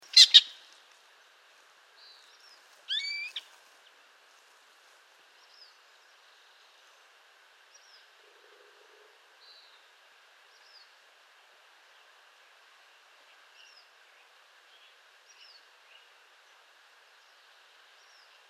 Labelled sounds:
Eared Quetzal (Euptilotis neoxenus)
- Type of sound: call, song
- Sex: male
- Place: Cave Creek Canyon, Middle Fork, Chiricahua Mountains, Cochise County, Arizona, United States
- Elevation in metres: 1600
- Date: 2020-06-09 06:02
- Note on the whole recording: interval shortened at 3:18, 7:24, 7:44 (when it was chased by an American Robin and driven from two trees by that American Robin!), 9:02, 10:19, 11:53, 12:03, 13:51, 13:55, 17:17, 17:34; short song after 10:19, a very short and faint one after 14:33, and perhaps the best after 19:40; squee-chuks were most often given while changing trees, with squeals given perched with an upward pump of the tail; these cuts were accumulated over about 60 minutes and contain, as a guess, about 90% of the birds vocalizations in that period; 2nd of three recordings (1st XC592595, 3rd XC592597)